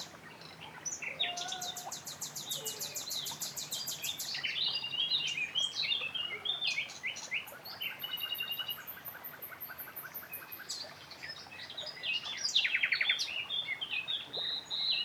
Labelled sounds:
Common Nightingale (Luscinia megarhynchos)
- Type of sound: song